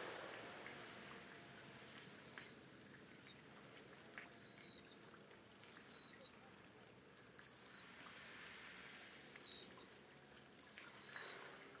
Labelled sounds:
Black Guillemot (Cepphus grylle)